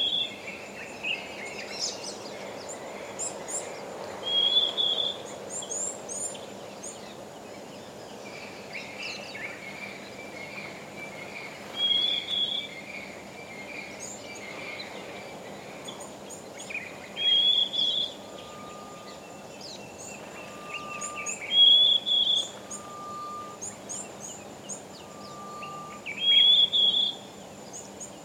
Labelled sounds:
Grey Tit-Flycatcher (Myioparus plumbeus)
- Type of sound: song